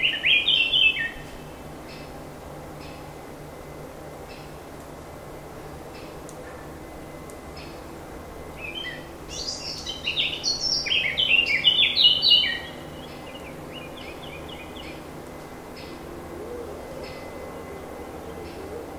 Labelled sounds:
Eurasian Blackcap (Sylvia atricapilla)
- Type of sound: song